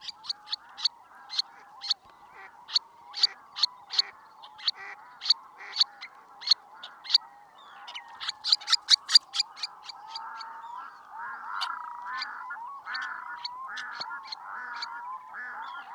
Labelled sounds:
Red-necked Phalarope (Phalaropus lobatus)
- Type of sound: alarm call
- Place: Reykhólar, Westfjords Region, Iceland
- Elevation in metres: 10
- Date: 2018-07-19 05:00